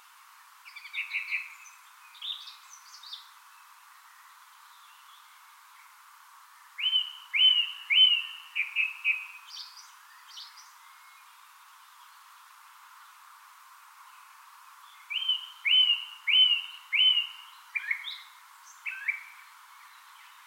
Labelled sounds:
Song Thrush (Turdus philomelos)
- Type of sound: song